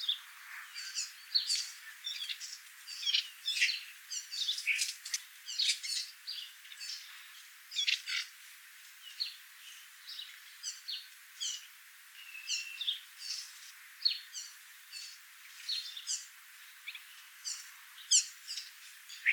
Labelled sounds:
Eurasian Blackcap (Sylvia atricapilla)